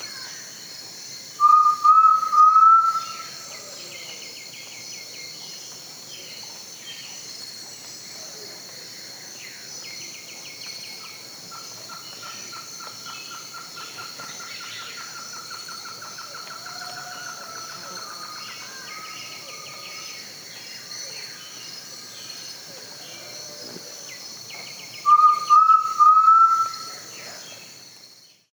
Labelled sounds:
Undulated Tinamou (Crypturellus undulatus)
- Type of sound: song